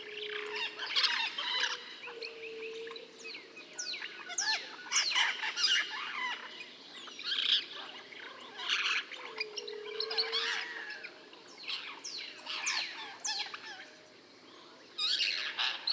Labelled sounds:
White-fronted Amazon (Amazona albifrons)
- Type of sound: call